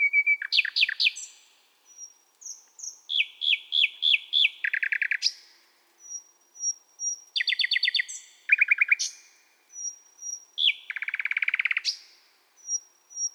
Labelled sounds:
Common Nightingale (Luscinia megarhynchos)
- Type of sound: song